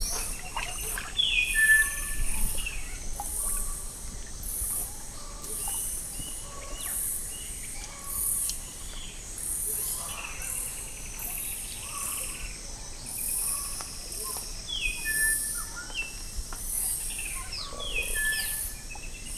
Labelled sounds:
Ecuadorian Cacique (Cacicus sclateri)
- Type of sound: song
- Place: Sani community, Sucumbios, Ecuador
- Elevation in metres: 240
- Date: 2013-08-27 08:30
- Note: Pair seen in subcanopy near the Sani community. Presumed song at 0:01, 0:14, 0:17